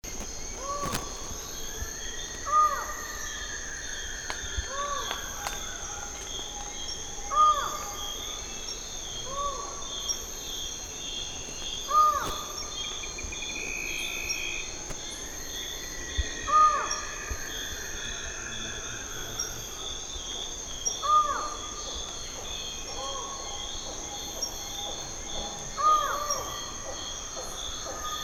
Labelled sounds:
Collared Forest Falcon (Micrastur semitorquatus)
- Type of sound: song
- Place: Itaituba, Para, Brazil
- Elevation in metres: 70
- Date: 2013-10-01 06:00